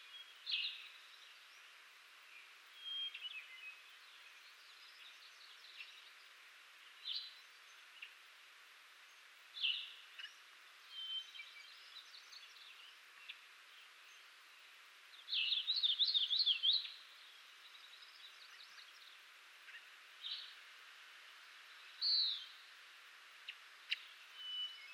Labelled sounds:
Hepatic Tanager (Piranga hepatica)
- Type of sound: call